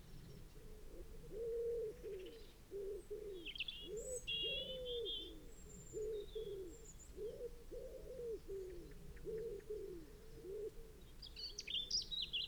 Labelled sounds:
European Robin (Erithacus rubecula)
- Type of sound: song